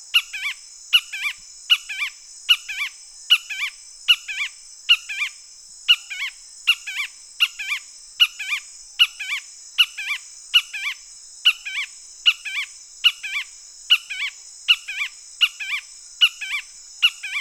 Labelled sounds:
Ruddy Spinetail (Synallaxis rutilans)
- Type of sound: song